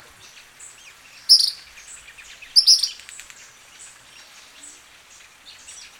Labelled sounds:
Grey Kingbird (Tyrannus dominicensis)
- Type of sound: call
- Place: Santo Domingo Botanical Gardens, Santo Domingo, Dominican Republic
- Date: 2012-03-17